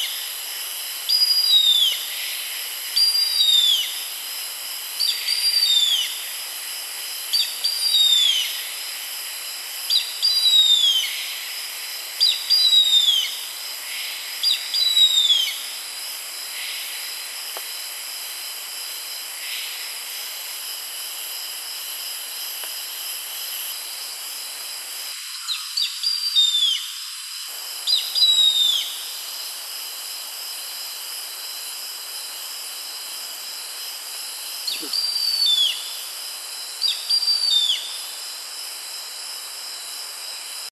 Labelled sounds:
Jerdon's Baza (Aviceda jerdoni)
- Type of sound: call